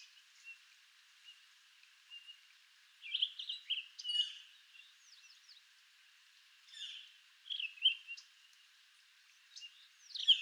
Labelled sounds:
Townsend's Solitaire (Myadestes townsendi)